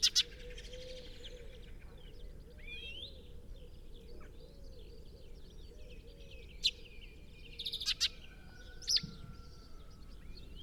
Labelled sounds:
Common Chaffinch (Fringilla coelebs)
- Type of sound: song